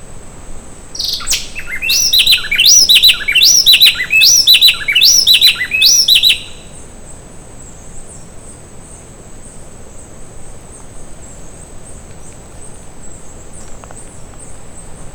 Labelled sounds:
Bay Wren (Cantorchilus nigricapillus)